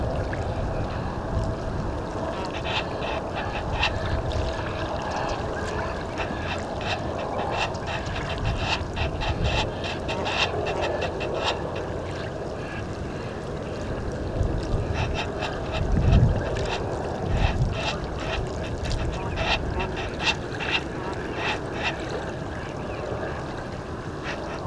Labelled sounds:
Egyptian Goose (Alopochen aegyptiaca)
- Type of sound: call
- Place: Oudewater, Oudewater, Utrecht, Netherlands
- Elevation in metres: 0
- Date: 2021-01-06 09:30